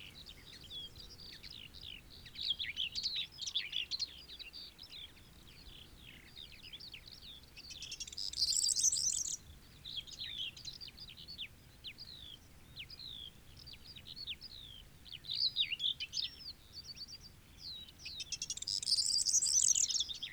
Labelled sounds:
Corn Bunting (Emberiza calandra)